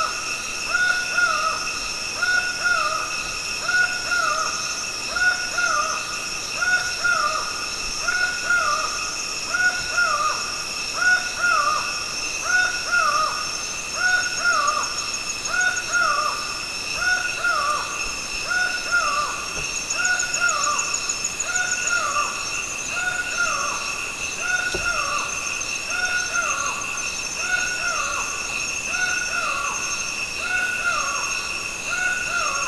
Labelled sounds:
Laughing Falcon (Herpetotheres cachinnans)
- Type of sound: song